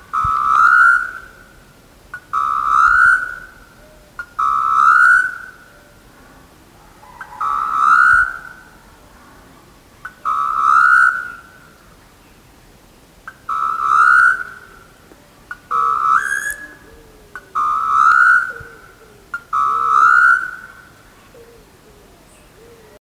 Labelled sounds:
Hispaniolan Nightjar (Antrostomus ekmani)
- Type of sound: song